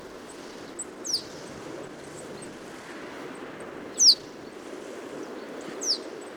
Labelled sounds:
Common Reed Bunting (Emberiza schoeniclus)
- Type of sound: flight call
- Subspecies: schoeniclus
- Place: Greifswalder Oie, Mecklenburg-Vorpommern, Germany
- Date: 2008-10-18